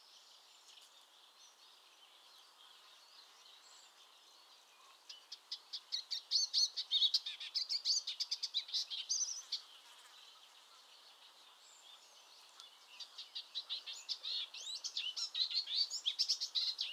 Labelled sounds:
Western Olivaceous Warbler (Iduna opaca)
- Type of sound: song